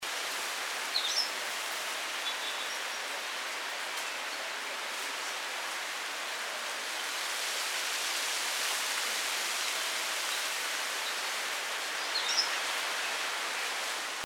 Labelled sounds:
Anianiau (Magumma parva)
- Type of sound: call
- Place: Alaka'i Swamp trail, Kaua'i, Hawaii, United States
- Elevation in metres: 1100
- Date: 2014-04-08 10:30